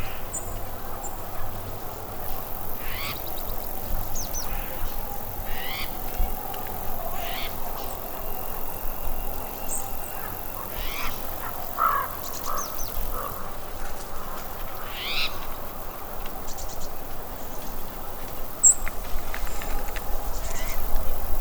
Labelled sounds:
Spotted Towhee (Pipilo maculatus)
- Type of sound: mew calls